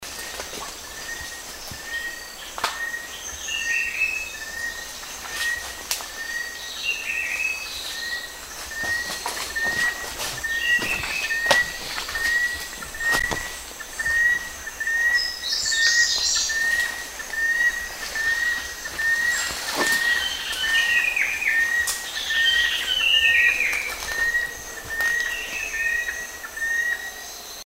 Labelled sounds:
Helmeted Guineafowl (Numida meleagris)
- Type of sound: call
- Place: Chez Arol, Masoala NP, Madagascar
- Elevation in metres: 200
- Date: 2013-12-06 07:30